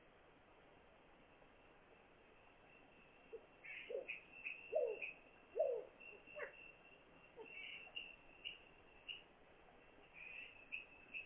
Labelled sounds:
Mottled Owl (Strix virgata)
- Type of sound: song
- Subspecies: virgata
- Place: Casa Divina Lodge, Mindo, Pichincha, Ecuador
- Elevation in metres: 1300
- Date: 2021-09-14 18:38